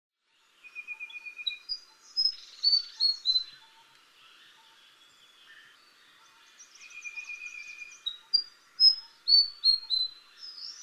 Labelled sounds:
White-throated Fantail (Rhipidura albicollis)
- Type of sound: song
- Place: Eagle Nest, Lama camp area, Arrunachal Pradesh, India
- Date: 2018-03-30 06:30